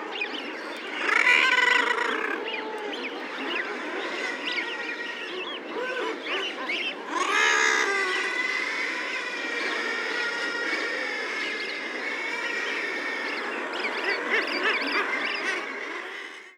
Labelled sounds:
Common Murre (Uria aalge)
- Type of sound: call